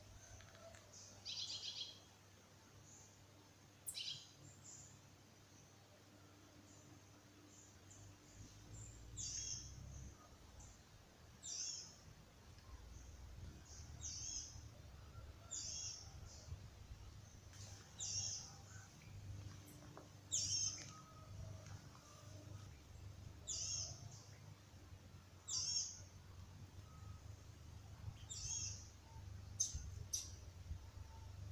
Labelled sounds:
Tawny-capped Euphonia (Euphonia anneae)
- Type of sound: call, song
- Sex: male
- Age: adult
- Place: El Valle de Antón, Coclé Province, Panama
- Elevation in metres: 600
- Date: 2021-11-04 11:55
- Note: Euphonia was foraging high in a tree. Recording was edited for length